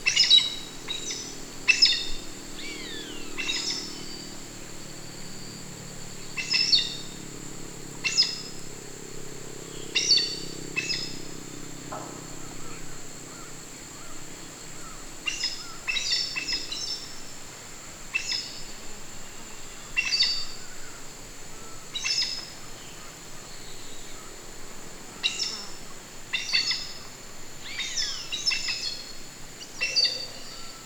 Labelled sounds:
Chestnut-eared Aracari (Pteroglossus castanotis)